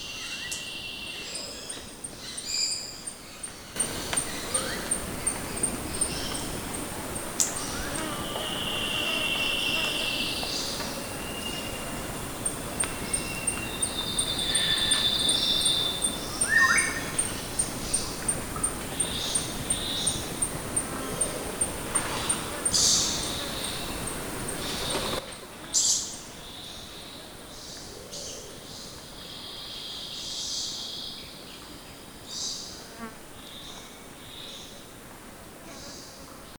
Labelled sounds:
Cardinal Lory (Pseudeos cardinalis)
- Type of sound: call
- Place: near Hambere, Kolombangara, New Georgia Group, Western Province, Solomon Islands
- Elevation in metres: 5
- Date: 2015-09-08 10:06
- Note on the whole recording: calls whilst foraging